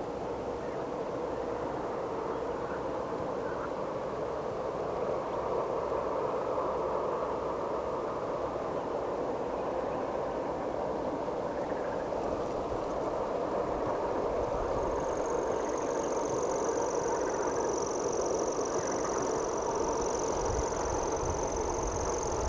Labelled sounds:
Common Grasshopper Warbler (Locustella naevia)
- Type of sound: song